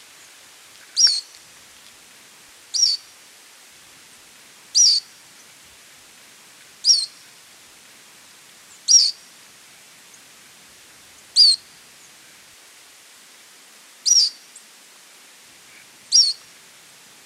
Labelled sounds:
Black-throated Thistletail (Asthenes harterti)
- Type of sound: call